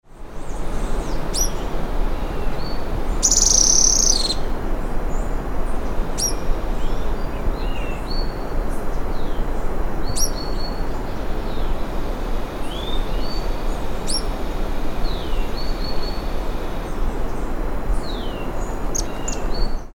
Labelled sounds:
Ecuadorian Tyrannulet (Phylloscartes gualaquizae)
- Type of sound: call, song
- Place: El Afluente, San Martin, Peru
- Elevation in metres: 1000
- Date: 2010-12-02 8:40
- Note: 2 birds after playback